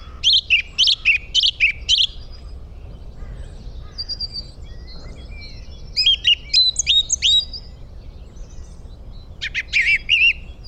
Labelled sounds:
Song Thrush (Turdus philomelos)
- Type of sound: song